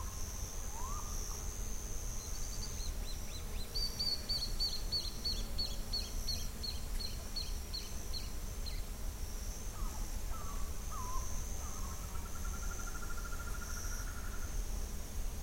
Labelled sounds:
Pied Puffbird (Notharchus tectus)
- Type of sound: song
- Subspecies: tectus
- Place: Viseu, Viseu, Pará, Brazil
- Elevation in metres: 50
- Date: 2014-12-09 08:30
- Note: in roadside primary forest